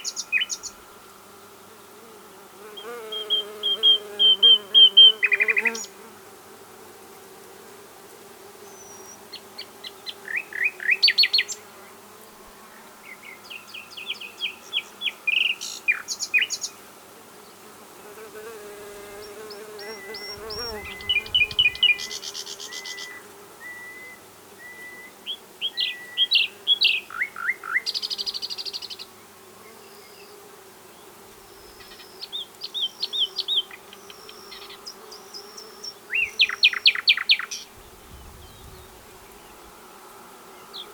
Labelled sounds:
Common Nightingale (Luscinia megarhynchos)
- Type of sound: song